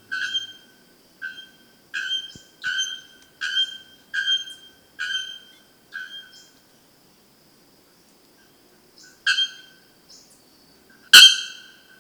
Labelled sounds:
Bare-throated Bellbird (Procnias nudicollis)